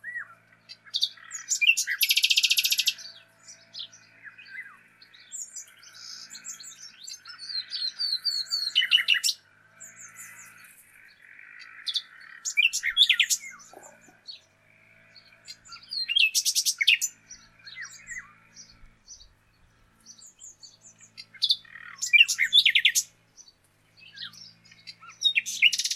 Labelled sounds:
Common Nightingale (Luscinia megarhynchos)
- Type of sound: song